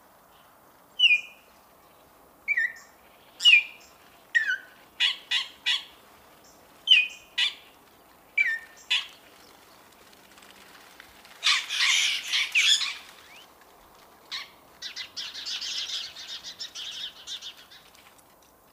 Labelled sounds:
Altamira Oriole (Icterus gularis)
- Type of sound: call